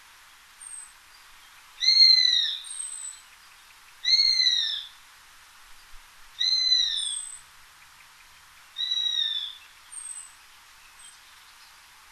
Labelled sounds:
Eurasian Sparrowhawk (Accipiter nisus)
- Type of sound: begging call
- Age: juvenile
- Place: Ogród Botaniczny Uniwersytetu Marii Curie-Skłodowskiej (near Lublin), Lublin, Lubelskie, Poland
- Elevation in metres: 200
- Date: 2020-07-18 09:00